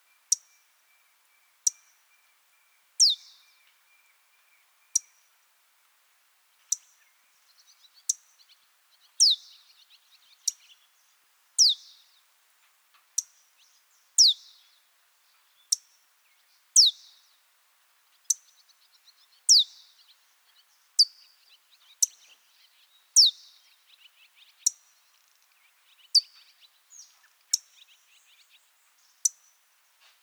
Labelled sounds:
Striped Sparrow (Oriturus superciliosus)
- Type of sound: call